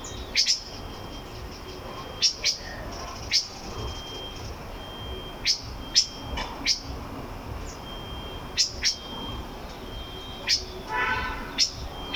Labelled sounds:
Compact Weaver (Ploceus superciliosus)